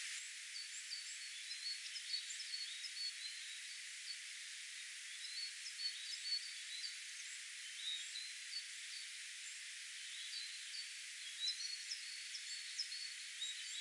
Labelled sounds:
Coal Tit (Periparus ater)
- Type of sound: song
- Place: Siebentischwald, Augsburg, Bavarian Swabia, Bavaria(katta 1), Germany
- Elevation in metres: 500
- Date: 2016-02-14 08:00